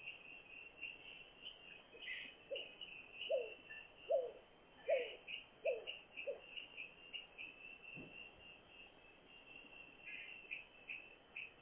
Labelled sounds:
Mottled Owl (Strix virgata)
- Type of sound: song